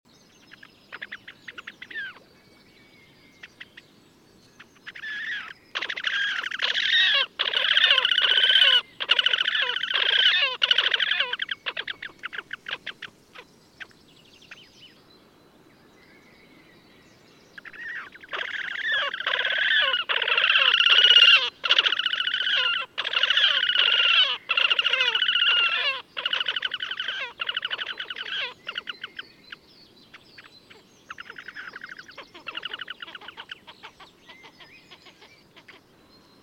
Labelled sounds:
Horned Grebe (Podiceps auritus)
- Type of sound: call
- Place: Kyrkefalladammen, Tibro, Västergötland, Sweden
- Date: 2012-05-05 04:39
- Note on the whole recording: Respons of a pair from playback